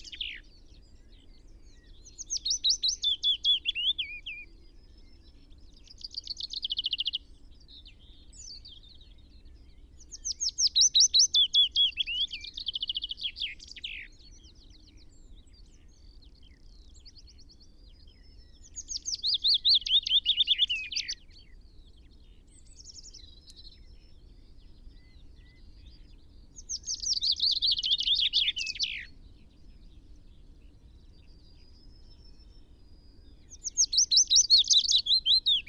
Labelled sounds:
Willow Warbler (Phylloscopus trochilus)
- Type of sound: song